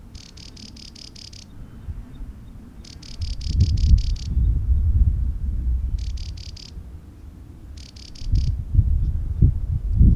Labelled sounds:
Karoo Prinia (Prinia maculosa)
- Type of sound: call